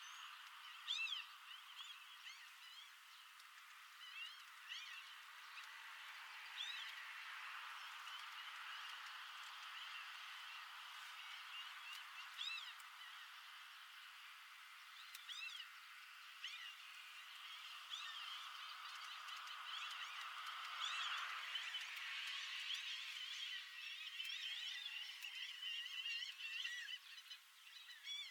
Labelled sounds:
Franklin's Gull (Leucophaeus pipixcan)
- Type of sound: call
- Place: Loveland, Larimer County, Colorado, United States
- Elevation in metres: 1500
- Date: 2017-05-25 19:45
- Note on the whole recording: Farm Pond at small dairy with dozens of gulls